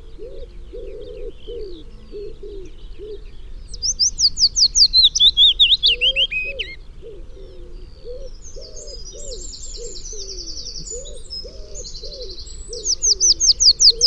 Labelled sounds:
Willow Warbler (Phylloscopus trochilus)
- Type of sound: song